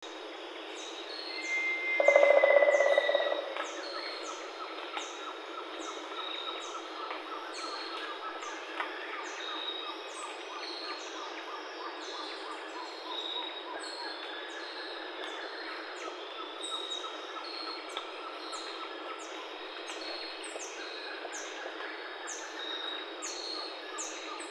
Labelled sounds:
Lineated Woodpecker (Dryocopus lineatus)
- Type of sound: drumming
- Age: adult
- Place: Sucupira - Santa Cruz Cabrália, Bahia, Brazil
- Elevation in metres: 80
- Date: 2019-09-24 05:30
- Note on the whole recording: FCF 2722